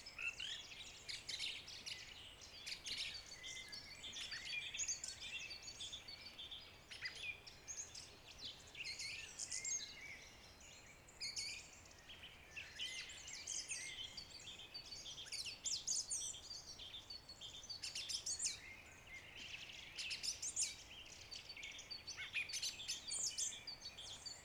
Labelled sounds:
Song Thrush (Turdus philomelos)
- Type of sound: song